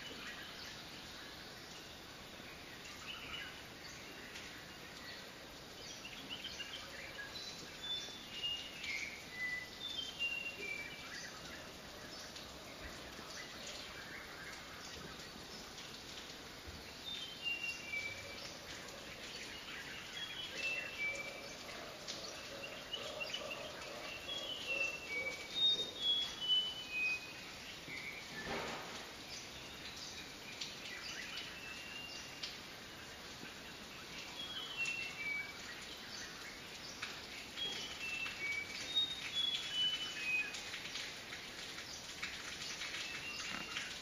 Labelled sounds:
Brown-throated Wattle-eye (Platysteira cyanea)
- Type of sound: song